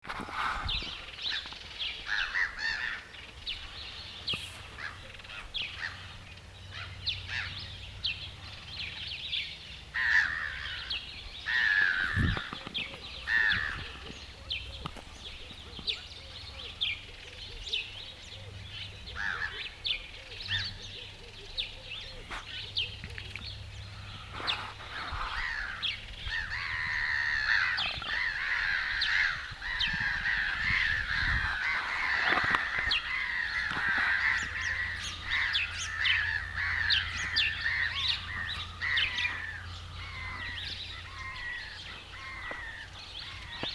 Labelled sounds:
Grey-headed Gull (Chroicocephalus cirrocephalus)
- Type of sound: call
- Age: adult
- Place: Florisbad office area, Soutpan, Free State, South Africa
- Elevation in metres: 1300
- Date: 2022-05-13 07:00